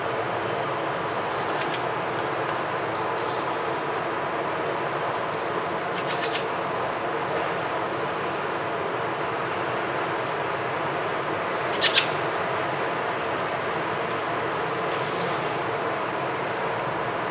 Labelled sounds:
Fieldfare (Turdus pilaris)
- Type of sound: flight call
- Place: Montpellier, Hérault, Occitanie, France
- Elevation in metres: 40
- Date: 2024-01-09 08:59